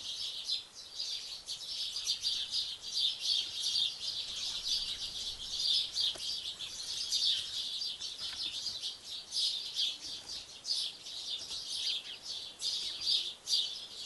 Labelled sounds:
House Sparrow (Passer domesticus)